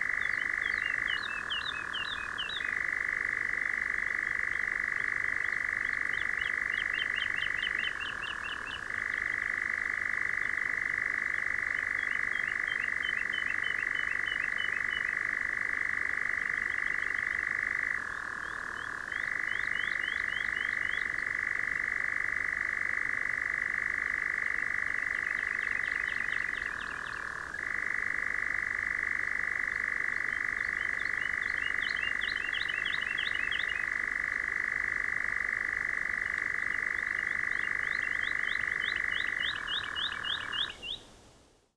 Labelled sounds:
European Nightjar (Caprimulgus europaeus)
- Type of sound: song